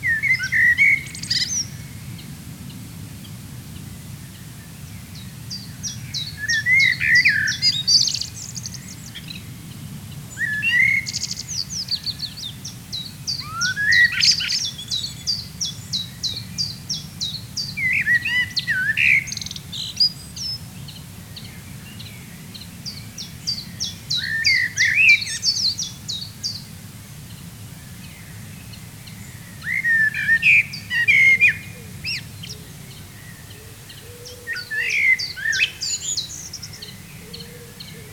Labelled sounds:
Common Blackbird (Turdus merula)
- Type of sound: song